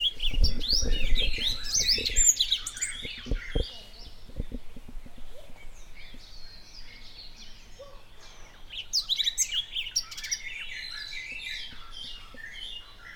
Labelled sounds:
Streaky Seedeater (Crithagra striolata)
- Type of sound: song
- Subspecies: graueri
- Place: Ruhengeri, Musanze, Northern Province, Rwanda
- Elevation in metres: 1990
- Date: 2022-07-18 06:00